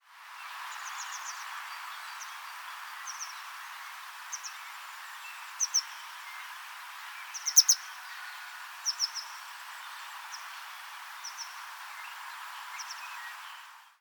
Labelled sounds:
Grey Wagtail (Motacilla cinerea)
- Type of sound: flight call
- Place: Genova, Città Metropolitana di Genova, Liguria, Italy
- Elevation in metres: 10
- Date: 2021-04-15 06:21